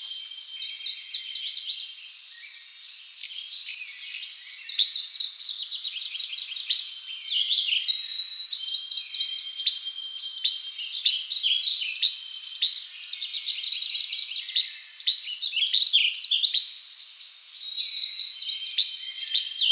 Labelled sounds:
Least Flycatcher (Empidonax minimus)
- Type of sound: song